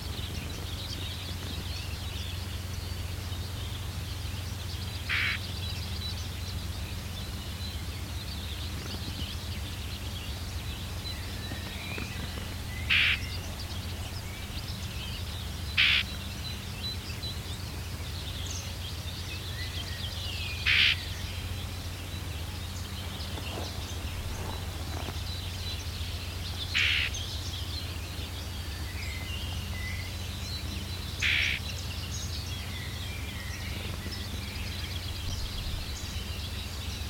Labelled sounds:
Common Whitethroat (Curruca communis)